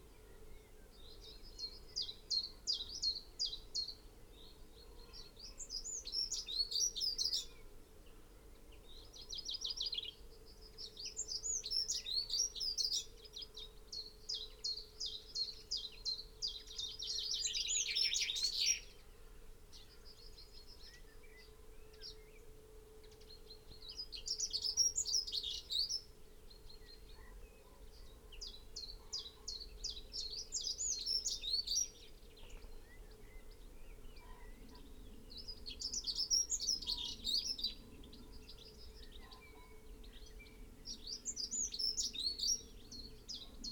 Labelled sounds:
Dunnock (Prunella modularis)
- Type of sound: song